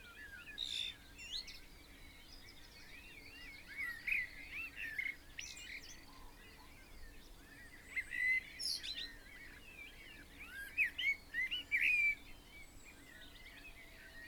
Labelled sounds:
Common Blackbird (Turdus merula)